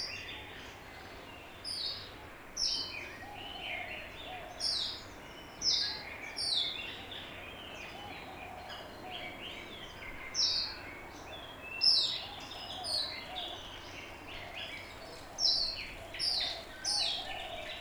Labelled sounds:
Chestnut-flanked White-eye (Zosterops erythropleurus)
- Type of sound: call